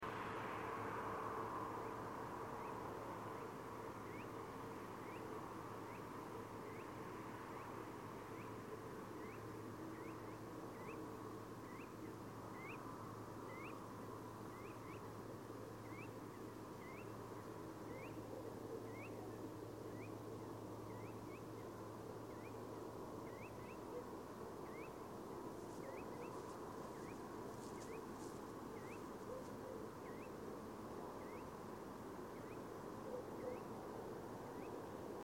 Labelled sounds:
Common Ringed Plover (Charadrius hiaticula)
- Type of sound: nocturnal flight call
- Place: Peillac, Morbihan, Bretagne, France
- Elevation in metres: 70
- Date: 2020-10-16 23:00
- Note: Limicole ???